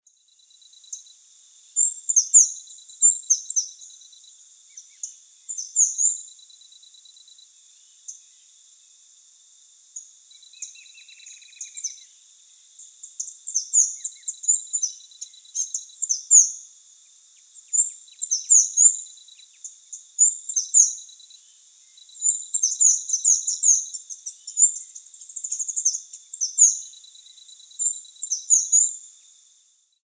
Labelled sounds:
Chestnut-vented Conebill (Conirostrum speciosum)
- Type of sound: song
- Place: PN Iguazu, Sendero Macuco, Misiones, Argentina
- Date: 1998-07-16